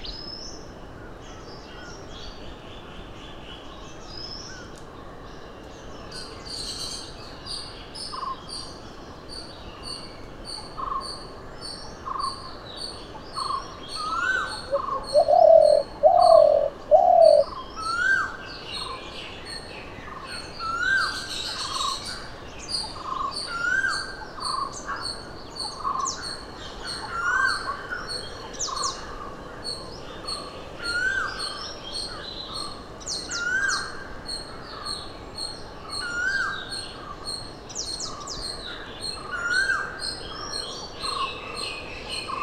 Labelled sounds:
Spotted Dove (Spilopelia chinensis)